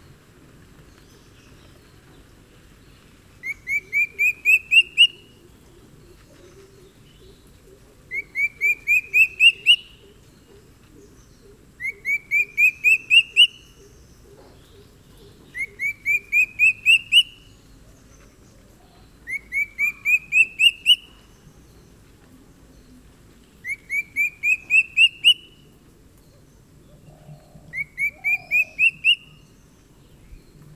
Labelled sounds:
Fork-tailed Drongo-Cuckoo (Surniculus dicruroides)